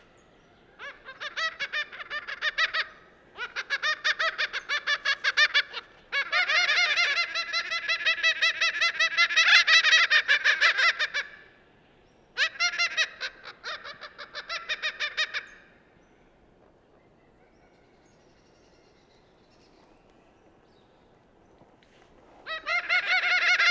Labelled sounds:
Maroon-fronted Parrot (Rhynchopsitta terrisi)
- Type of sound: call